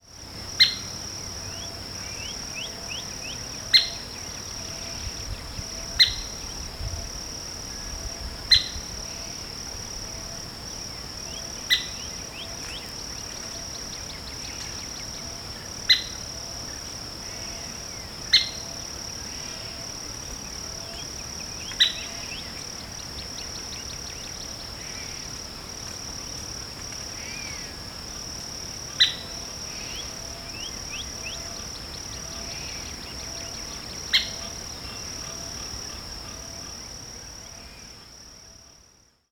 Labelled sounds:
Scissor-tailed Flycatcher (Tyrannus forficatus)
- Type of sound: call
- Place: Lucky Hammock, Homestead, Miami-Dade County, Florida, United States
- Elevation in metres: 0
- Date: 2014-04-29 06:12